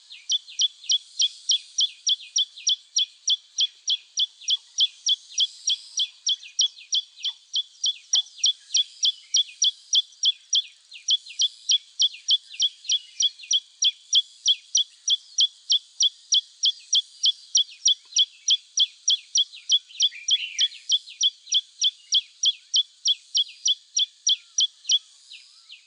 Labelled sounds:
Common Tailorbird (Orthotomus sutorius)
- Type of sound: song
- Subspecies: longicauda
- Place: Pak Sha O, Sai Kung District, New Territories, Hong Kong, China
- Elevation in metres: 70
- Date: 2021-03-27 07:30
- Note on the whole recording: Edge of evergreen broadleaf secondary forest. Normalised, 8dB NR, 24dB HP 800Hz, 24dB LP 7.5kHz